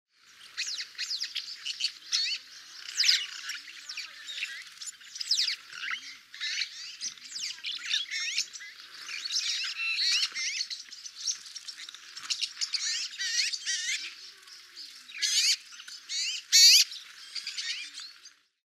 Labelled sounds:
Rufous-tailed Weaver (Histurgops ruficauda)